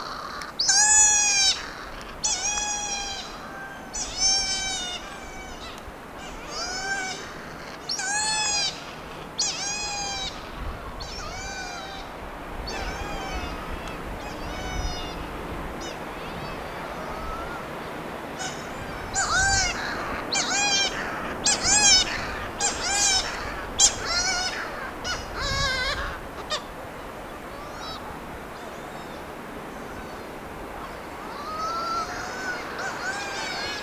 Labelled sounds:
Pink-footed Shearwater (Ardenna creatopus)
- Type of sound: call